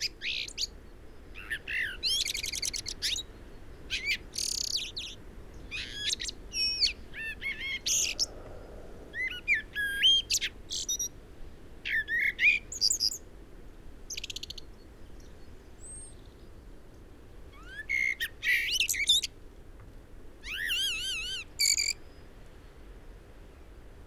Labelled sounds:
Common Blackbird (Turdus merula)
- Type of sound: song